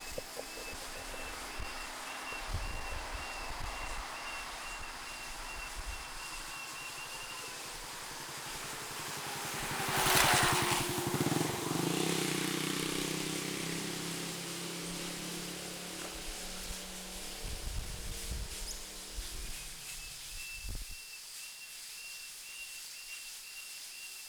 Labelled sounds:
Bluish-fronted Jacamar (Galbula cyanescens)
- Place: La Banda de Shilcayo (near Tarapoto), San Martin, San Martin, Peru
- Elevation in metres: 1000
- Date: 2021-12-11 07:30